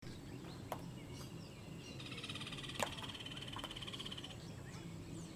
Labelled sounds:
Red-crowned Woodpecker (Melanerpes rubricapillus)
- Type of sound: call
- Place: Cereté, Córdoba, Colombia
- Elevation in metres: 10
- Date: 2016-05-08 15:40
- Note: Low-density residential area with managed landscape adjacent to cattle pasture with scattered trees and hedges. Recording filtered for clarity